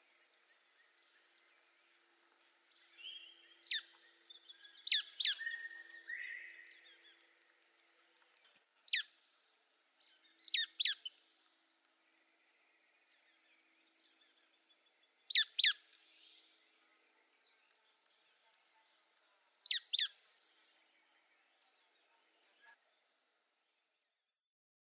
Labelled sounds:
Brown-headed Nuthatch (Sitta pusilla)
- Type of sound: call